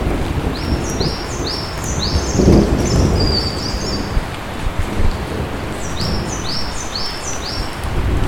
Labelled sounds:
Coal Tit (Periparus ater)
- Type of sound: song
- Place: Alta Ribagorça (near Vilaller), Lleida, Catalunya, Spain
- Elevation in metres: 1600
- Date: 2020-07-12 12:30